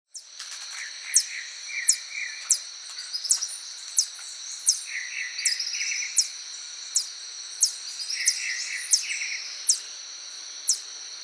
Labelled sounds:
Copper-rumped Hummingbird (Saucerottia tobaci)
- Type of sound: call
- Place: Asa Wright Nature Centre, Trinidad & Tobago
- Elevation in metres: 280
- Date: 2019-02-19 06:00
- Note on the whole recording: Foraging calls from a bird amid Verbena plantings around guest cabins